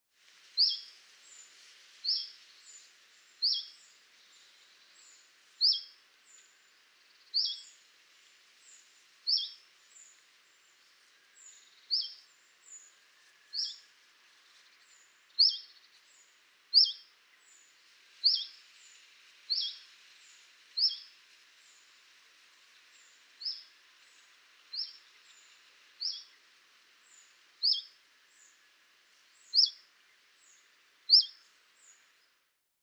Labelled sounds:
Common Chiffchaff (Phylloscopus collybita)
- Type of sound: call, sweeo call
- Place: Genk, Limburg, Vlaanderen, Belgium
- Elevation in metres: 50
- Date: 2017-07-30 8:00